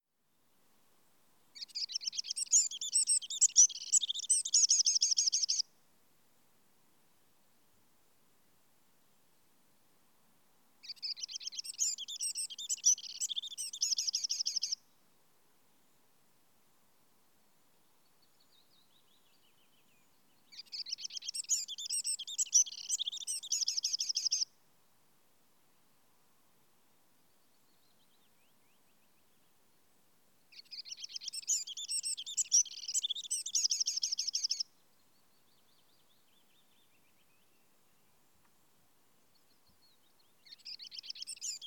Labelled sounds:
Eurasian Wren (Troglodytes troglodytes)
- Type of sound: song
- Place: Ärtsjöarna, Falun, Dalarna, Sweden
- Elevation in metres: 180
- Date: 2014-07-06 05:26
- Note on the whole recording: Strange (juvenile?) song. The bird was located at the forest edge close to a felling, moved some times out on the felling. It reacted strongly to a recording of "real" wren song, came close and was well seen